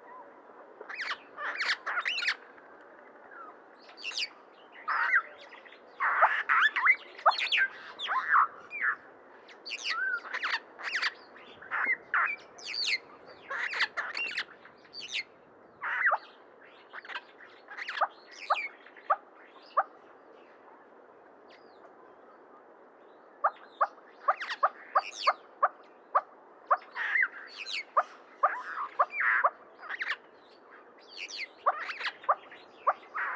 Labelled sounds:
Northern Red-billed Hornbill (Tockus erythrorhynchus)
- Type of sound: call